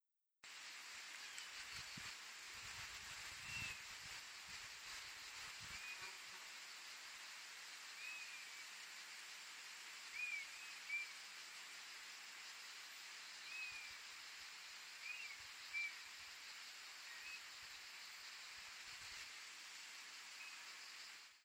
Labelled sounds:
European Honey Buzzard (Pernis apivorus)
- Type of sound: flight call
- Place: Ioannina (near Chionades), Epirus, Decentralized Administration of Epirus and Western Macedonia, Greece
- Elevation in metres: 1200
- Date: 2019-07-25 12:11